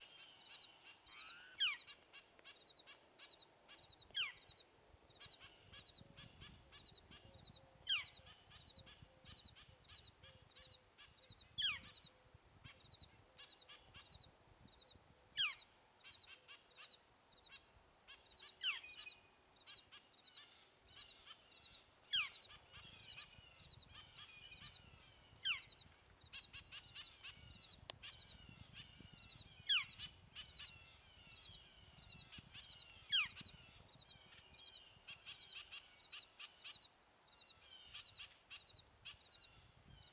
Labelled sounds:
Northern Flicker (Colaptes auratus)
- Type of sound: call
- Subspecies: cafer
- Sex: male
- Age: adult
- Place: Bluegrove, Clay County, Texas, United States
- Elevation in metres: 320
- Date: 2022-10-01 08:00